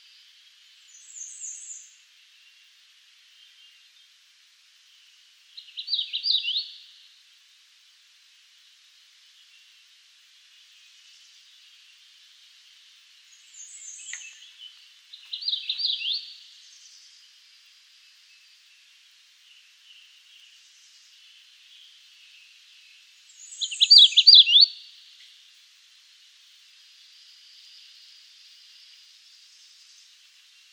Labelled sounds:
Magnolia Warbler (Setophaga magnolia)
- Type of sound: song